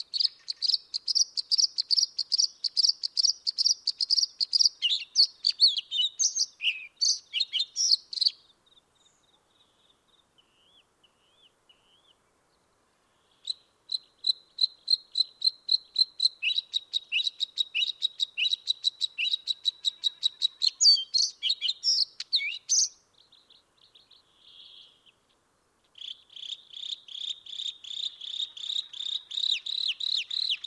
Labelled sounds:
Bluethroat (Luscinia svecica)
- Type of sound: song